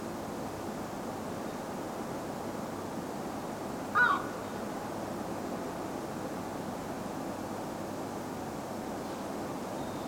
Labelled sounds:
Eurasian Bittern (Botaurus stellaris)
- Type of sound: nocturnal flight call
- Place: Dunkerque, Nord, Hauts-de-France, France
- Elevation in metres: 10
- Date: 2021-02-09 22:08